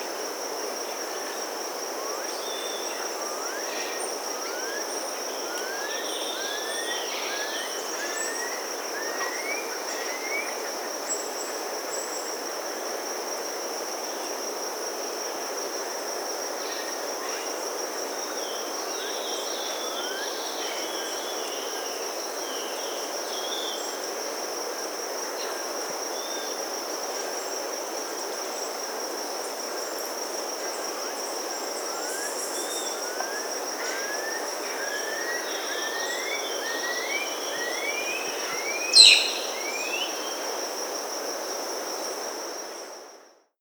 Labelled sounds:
Blue-throated Piping Guan (Pipile cumanensis)
- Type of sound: song
- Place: Nuevo Mundo, Resguardo Indígena Jardín de la Sierra, Orito, Putumayo, Colombia
- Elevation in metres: 1200
- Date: 2019-01-03 09:30